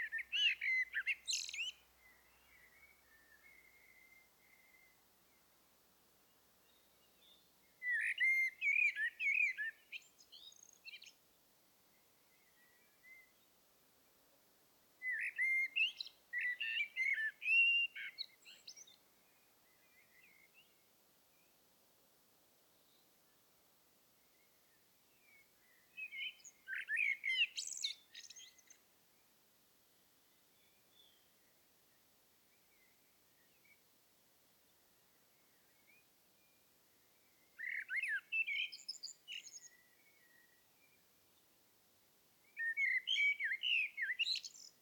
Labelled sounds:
Common Blackbird (Turdus merula)
- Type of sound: song